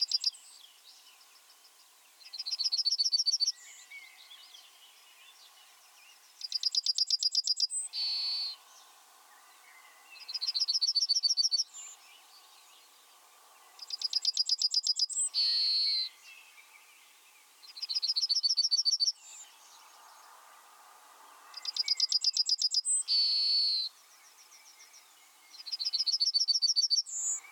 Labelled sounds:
Yellowhammer (Emberiza citrinella)
- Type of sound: song